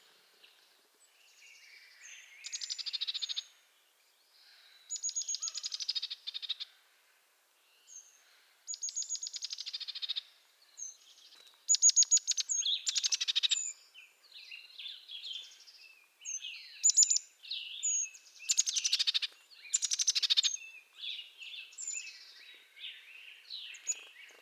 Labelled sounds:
Bridled Titmouse (Baeolophus wollweberi)